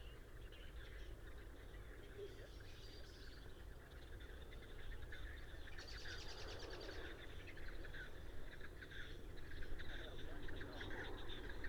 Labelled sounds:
Red-legged Partridge (Alectoris rufa)